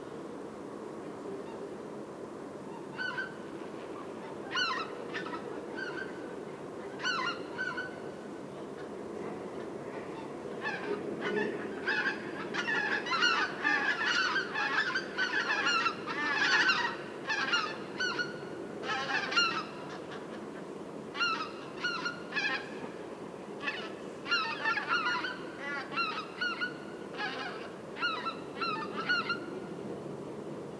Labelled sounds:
Greater White-fronted Goose (Anser albifrons)
- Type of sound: call, flight call, nocturnal flight call
- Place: Goeree-Overflakkee (near Ooltgensplaat), Goeree-Overflakkee, Zuid-Holland, Netherlands
- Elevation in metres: 0
- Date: 2021-02-26 20:38